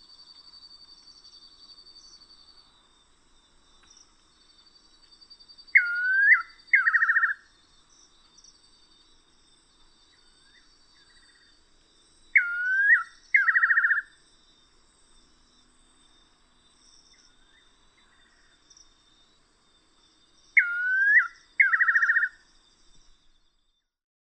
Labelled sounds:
Black-shouldered Nightjar (Caprimulgus nigriscapularis)